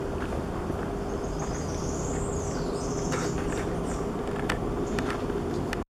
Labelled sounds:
Tropical Parula (Setophaga pitiayumi)
- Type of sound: song
- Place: Andes, Urubamba, Cuzco, Peru
- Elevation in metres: 2200
- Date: 2019-04-29 11:00